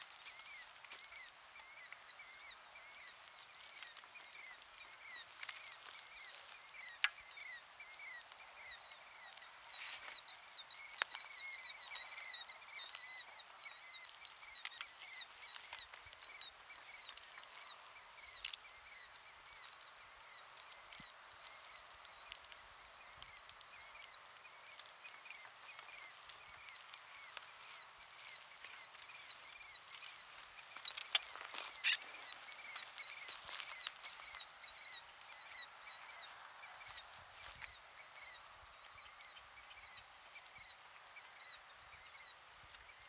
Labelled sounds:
Killdeer (Charadrius vociferus)
- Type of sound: call
- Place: Timnath Reservoir, Larimer County, Colorado, United States
- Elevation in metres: 1500
- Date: 2017-09-02 17:30